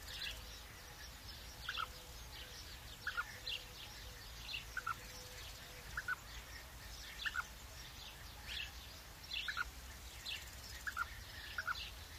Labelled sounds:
European Bee-eater (Merops apiaster)